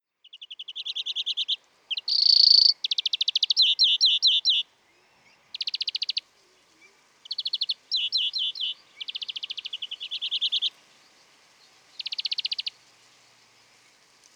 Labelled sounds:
European Greenfinch (Chloris chloris)
- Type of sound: song
- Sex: male
- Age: adult
- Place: Backa Våtmark, Falun, Sweden
- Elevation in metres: 120
- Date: 2020-06-14 15:00